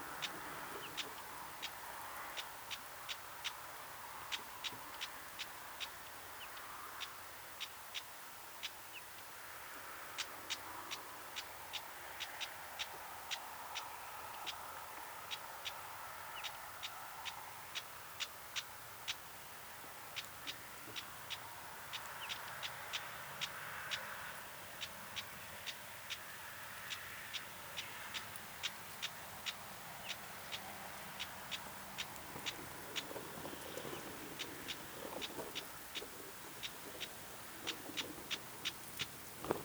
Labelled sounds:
Booted Warbler (Iduna caligata)